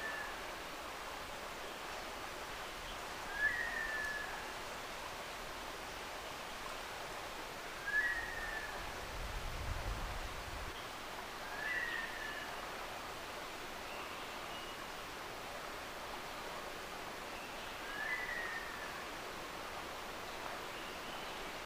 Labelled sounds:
Crested Honey Buzzard (Pernis ptilorhynchus)
- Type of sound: call